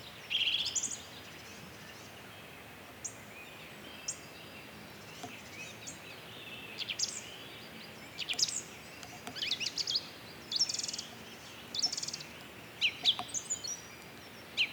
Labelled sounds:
Song Thrush (Turdus philomelos)
- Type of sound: song